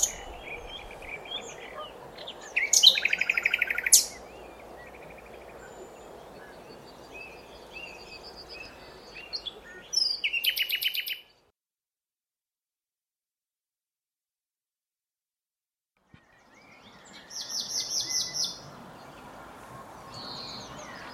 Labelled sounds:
Common Nightingale (Luscinia megarhynchos)
- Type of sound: song